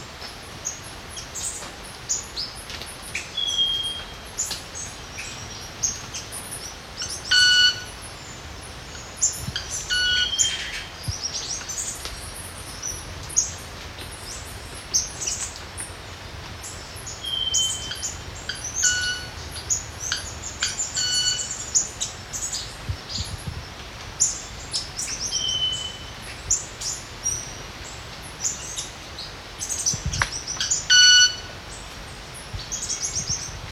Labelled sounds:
Club-winged Manakin (Machaeropterus deliciosus)
- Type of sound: song